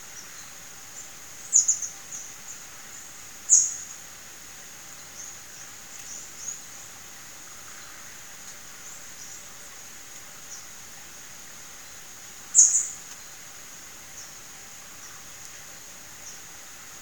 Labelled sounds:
Red-capped Myzomela (Myzomela lafargei)
- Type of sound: call
- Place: Mt. Balbi, Autonomous Region of Bougainville, Papua New Guinea
- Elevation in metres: 2433
- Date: 2022-11-06 06:36